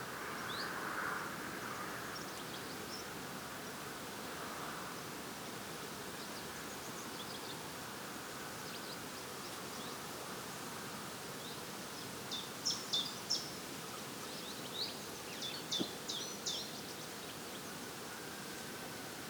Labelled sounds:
Common Chiffchaff (Phylloscopus collybita)
- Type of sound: song